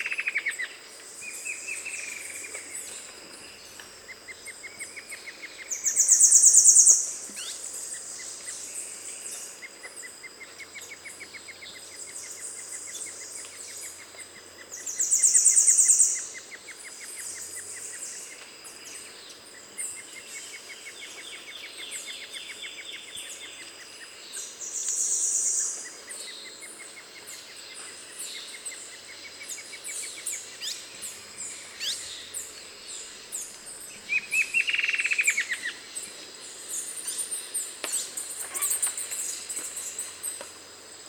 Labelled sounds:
Rufous-margined Antwren (Herpsilochmus rufimarginatus)